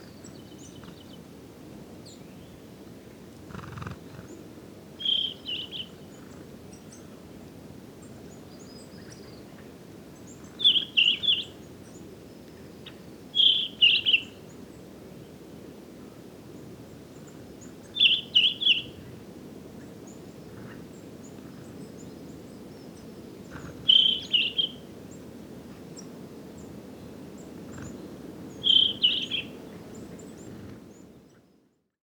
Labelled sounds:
Himalayan Bluetail (Tarsiger rufilatus)
- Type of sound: song